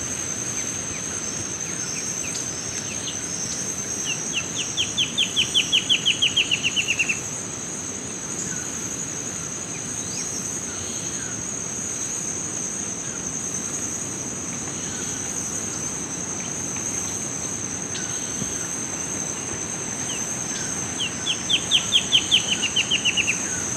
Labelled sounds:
Moustached Antwren (Myrmotherula ignota)
- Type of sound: song